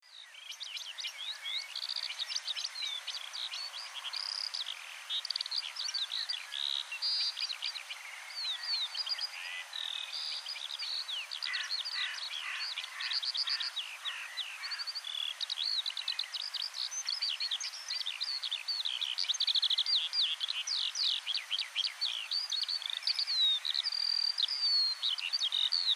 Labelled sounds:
Eurasian Skylark (Alauda arvensis)
- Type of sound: song
- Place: Ravensburg, Tübingen, Baden-Wurttemberg, Germany
- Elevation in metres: 600
- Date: 2013-06-07 21:30